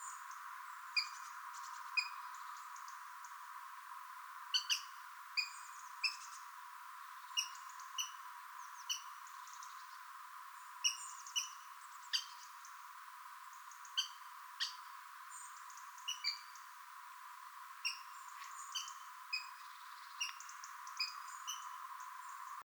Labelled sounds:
Water Rail (Rallus aquaticus)
- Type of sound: call